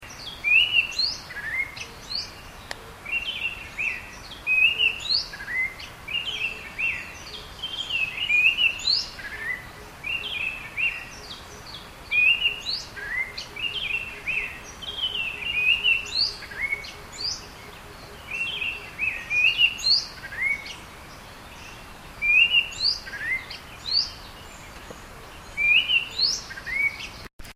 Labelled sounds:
Abyssinian Ground Thrush (Geokichla piaggiae)
- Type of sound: song
- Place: Southwest Mau Forest, Kericho, Kenya
- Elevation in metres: 2200
- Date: 2012-02-16 10:30